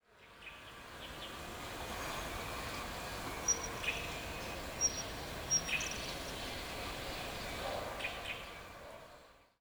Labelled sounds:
Daurian Redstart (Phoenicurus auroreus)
- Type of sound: call
- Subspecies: auroreus
- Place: Tianlin Community, Shanghai, China
- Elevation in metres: 10
- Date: 2022-11-12 08:00